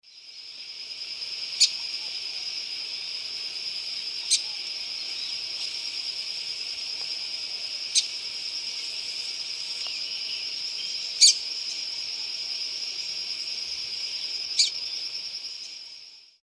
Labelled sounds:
Yellow-bellied Seedeater (Sporophila nigricollis)
- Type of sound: call, calls
- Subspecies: olivacea
- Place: Pichincha: Mindo area, Ecuador
- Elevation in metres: 1500
- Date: 1999-05-12